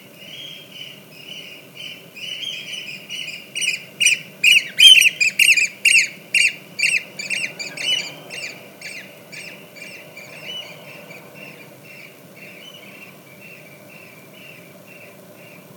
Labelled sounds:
Eurasian Oystercatcher (Haematopus ostralegus)
- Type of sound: nocturnal flight call
- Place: Home, Highland Council, Scotland, United Kingdom
- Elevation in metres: 70
- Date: 2020-04-25 01:00